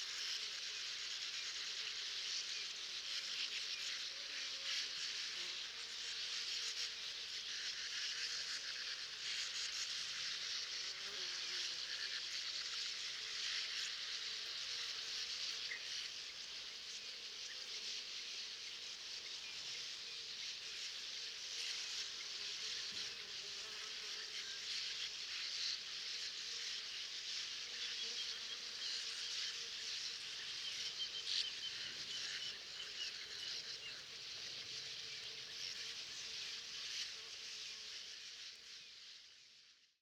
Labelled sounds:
Sand Martin (Riparia riparia)